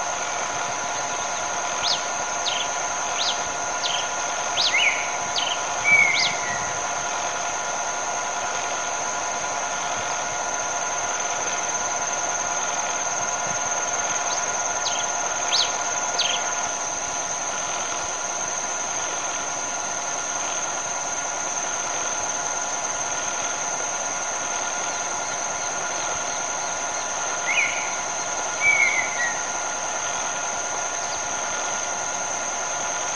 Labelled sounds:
Red-winged Tinamou (Rhynchotus rufescens)
- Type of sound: song